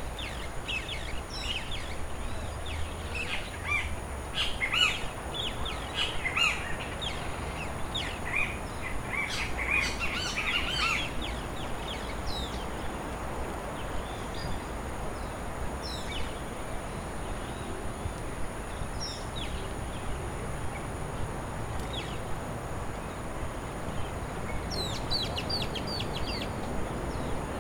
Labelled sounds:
Boat-billed Flycatcher (Megarynchus pitangua)
- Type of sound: call